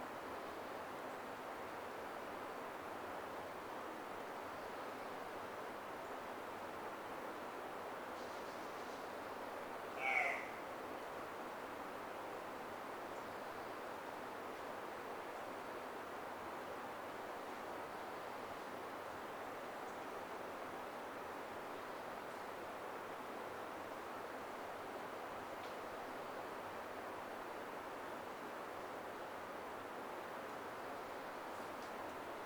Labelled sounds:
Andean Cock-of-the-rock (Rupicola peruvianus)
- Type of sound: song